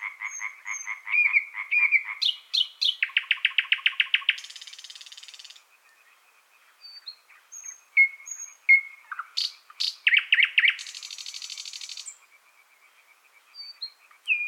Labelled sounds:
Thrush Nightingale (Luscinia luscinia)
- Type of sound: song